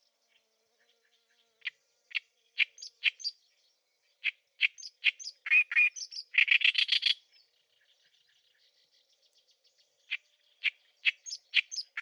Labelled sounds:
Oriental Reed Warbler (Acrocephalus orientalis)
- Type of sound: song